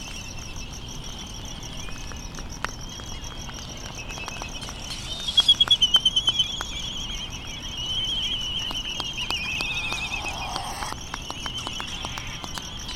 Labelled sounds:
Laysan Albatross (Phoebastria immutabilis)